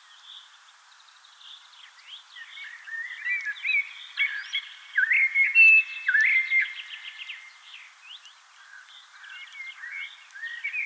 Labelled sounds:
Common Blackbird (Turdus merula)
- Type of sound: song